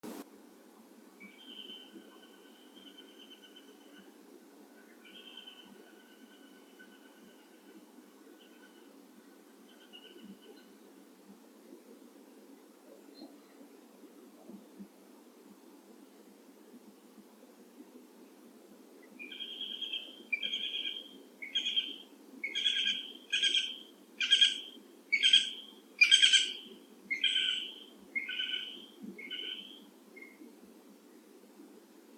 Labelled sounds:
Grey-headed Woodpecker (Picus canus)
- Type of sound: call
- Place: Augsburg, Siebenbrunn-Süd north, Germany
- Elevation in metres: 500
- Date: 2017-10-16 10:30